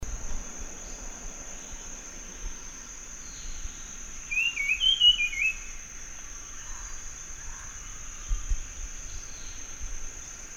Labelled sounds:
Rufous-throated Fulvetta (Schoeniparus rufogularis)
- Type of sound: song
- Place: Bird Trail, Phu Suan Sai National Park, Thailand
- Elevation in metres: 1000
- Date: 2013-06-13 09:00
- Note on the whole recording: Different individual No modification. Evergreen forest edge, with dense ground storey herbage and much bamboo. Bird feeding on ground, singing as it was going, with loud, fluty whistled phrase